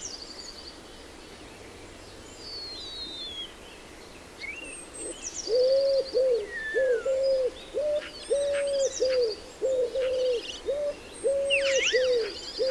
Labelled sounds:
Common Wood Pigeon (Columba palumbus)
- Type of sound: song